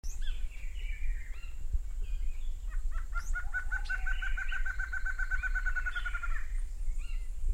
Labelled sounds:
Chestnut-backed Antshrike (Thamnophilus palliatus)
- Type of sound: song
- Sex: male
- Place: Itaituba, Para, Brazil
- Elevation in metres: 180
- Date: 2011-12-03 10:00